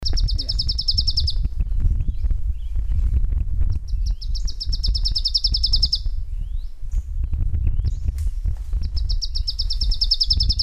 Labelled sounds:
Rufous-capped Warbler (Basileuterus rufifrons)
- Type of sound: song
- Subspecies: caudatus
- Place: Hunter Canyon, Cochise County, Arizona, United States
- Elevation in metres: 1900
- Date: 2016-07-24 09:00